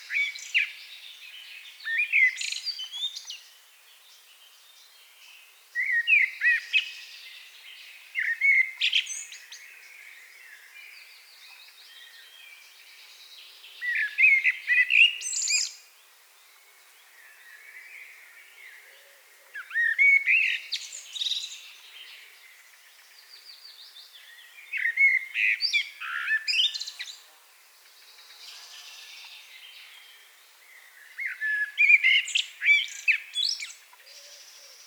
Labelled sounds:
Common Blackbird (Turdus merula)
- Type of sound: song